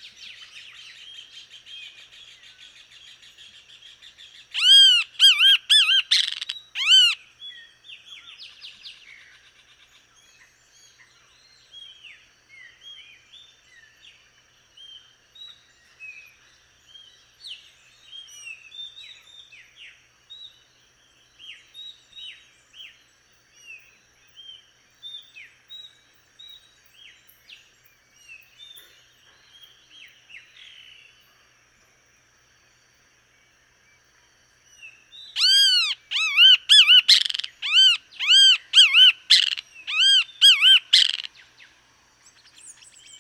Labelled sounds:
Great Kiskadee (Pitangus sulphuratus)
- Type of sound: dawn song